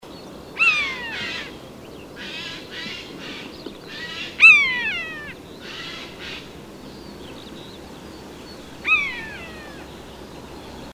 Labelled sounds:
Common Buzzard (Buteo buteo)
- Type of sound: call, flight call
- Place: Wielkopolski National Park, Wielkopolskie Voivodeship, Poland
- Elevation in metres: 90
- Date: 2014-05-06 08:00